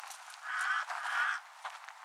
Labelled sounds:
Brown-necked Raven (Corvus ruficollis)
- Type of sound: flight call
- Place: Cidade Velha, Ribeira Grande de Santiago, Ribeira Grande de Santiago, Cape Verde
- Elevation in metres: 320
- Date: 2022-04-13 14:00